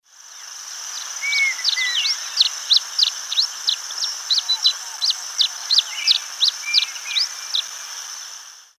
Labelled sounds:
Long-tailed Reed Finch (Donacospiza albifrons)
- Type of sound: song
- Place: Rincon Santa Maria, Reserva Naevi, Corrientes, Argentina
- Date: 2003-01-12